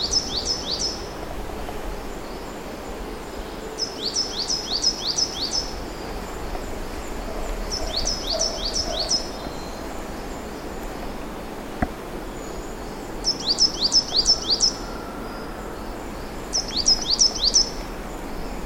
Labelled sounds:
Coal Tit (Periparus ater)
- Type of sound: song